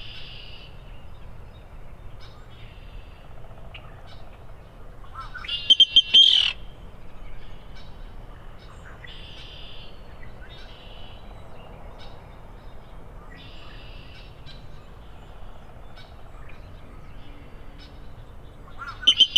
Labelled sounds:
Virginia Rail (Rallus limicola)
- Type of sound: call